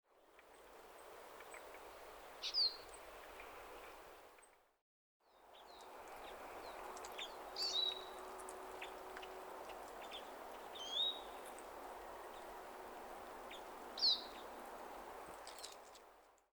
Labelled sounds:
Eurasian Siskin (Spinus spinus)
- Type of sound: call
- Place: Gmina Lipowiec Kościelny, mławski, mazowieckie, Poland
- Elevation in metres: 160
- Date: 2014-02-21 11:30